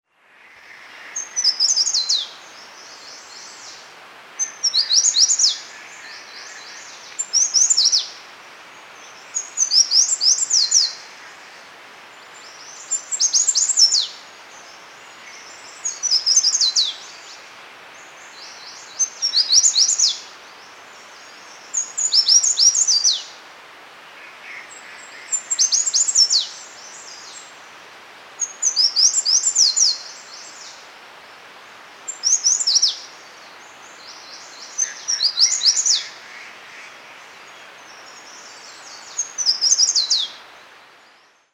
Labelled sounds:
Yellow-vented Warbler (Phylloscopus cantator)
- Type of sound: song
- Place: Rim Chu, Bhutan
- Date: 2002-04-10